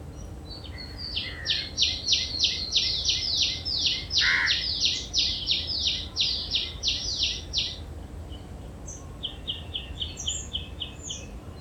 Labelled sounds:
Common Tailorbird (Orthotomus sutorius)
- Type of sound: call
- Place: IIT Madras, Chennai, Tamil Nadu, India
- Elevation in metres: 0
- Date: 2023-02-04 07:30